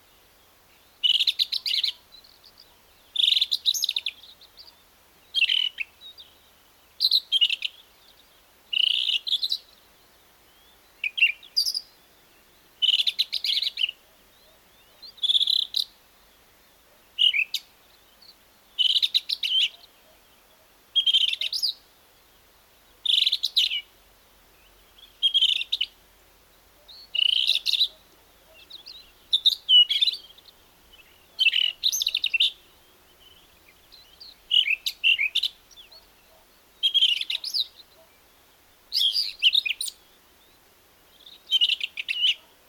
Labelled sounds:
Rufous-tailed Scrub Robin (Cercotrichas galactotes)
- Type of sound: song